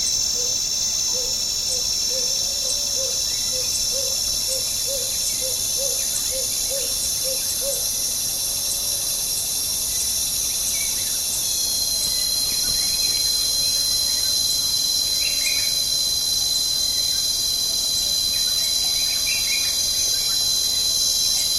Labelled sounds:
Narina Trogon (Apaloderma narina)
- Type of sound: song